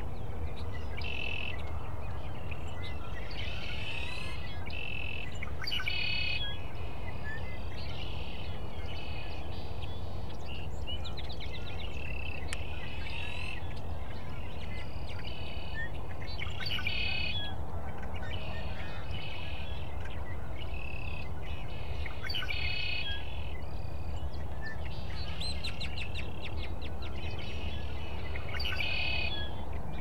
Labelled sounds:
Red-winged Blackbird (Agelaius phoeniceus)
- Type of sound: song